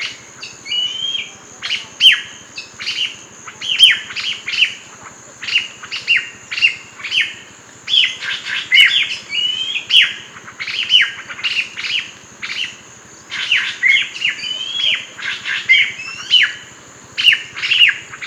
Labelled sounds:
Masked Laughingthrush (Pterorhinus perspicillatus)
- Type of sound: call